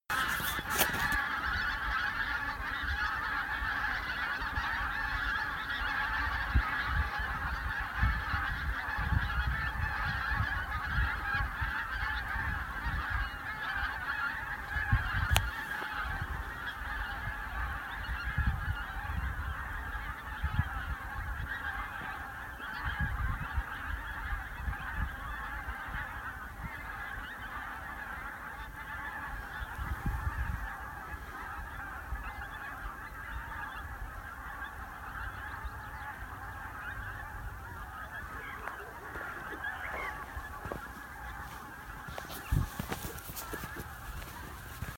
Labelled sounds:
Pink-footed Goose (Anser brachyrhynchus)
- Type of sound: flight call
- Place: Ashton Farm, Highland Council, Scotland, United Kingdom
- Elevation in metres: 30
- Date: 2020-04-13 15:00